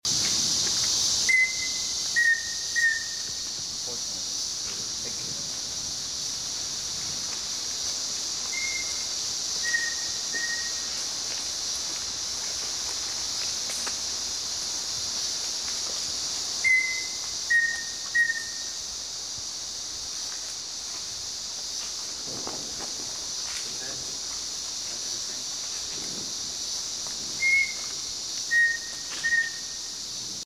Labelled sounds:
Black-faced Antthrush (Formicarius analis)
- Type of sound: song
- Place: Semaphore Hill Road, Panama
- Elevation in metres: 100
- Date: 2002-08-04